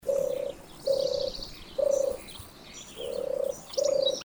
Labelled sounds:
European Turtle Dove (Streptopelia turtur)
- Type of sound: song
- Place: Castellfollit del Boix, Spain
- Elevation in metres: 500
- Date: 2009-06-16 12:58